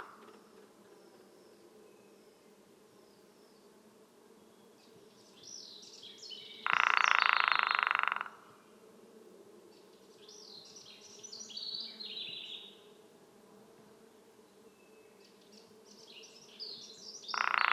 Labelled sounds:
Hairy Woodpecker (Leuconotopicus villosus)
- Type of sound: drumming